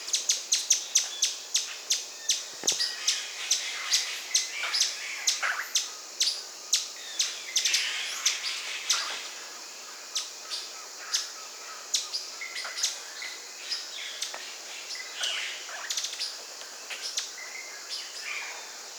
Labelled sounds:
Fiery Topaz (Topaza pyra)
- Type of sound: call
- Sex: male
- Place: Reserva Natural Palmarí, Rio Javarí, AM, Brazil
- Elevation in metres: 80
- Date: 2020-10-05 10:00